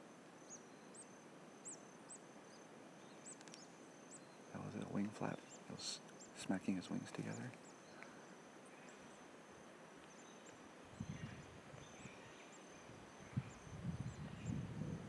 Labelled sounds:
Lesser Antillean Swift (Chaetura martinica)
- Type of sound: alarm call